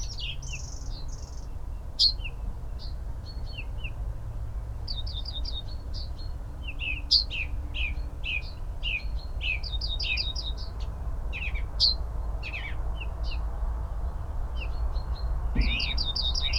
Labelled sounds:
Yellowhammer (Emberiza citrinella)